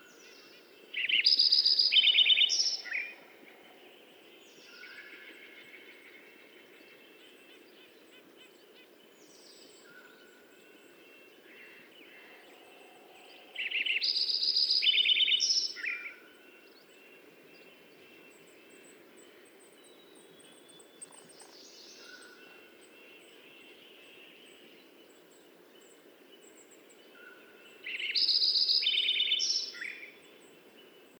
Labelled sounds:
Lincoln's Sparrow (Melospiza lincolnii)
- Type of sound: song